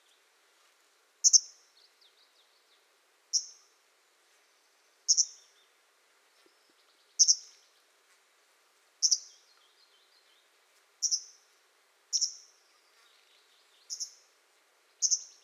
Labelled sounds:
Arctic Warbler (Phylloscopus borealis)
- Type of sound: call
- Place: Kabansky District, Buryatia, Russian Federation
- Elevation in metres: 440
- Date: 2019-06-26 05:00